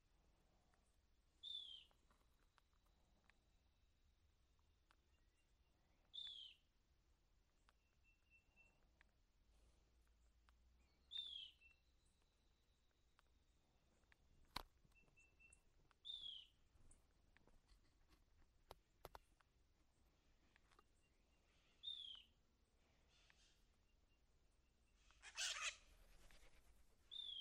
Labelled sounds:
Sierra Nevada Antpitta (Grallaria spatiator)
- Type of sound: call